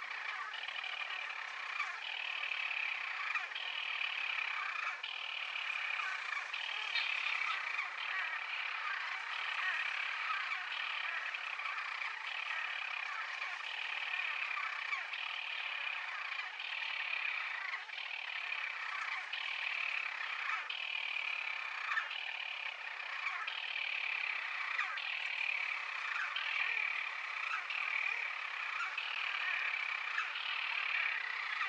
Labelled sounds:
European Storm Petrel (Hydrobates pelagicus)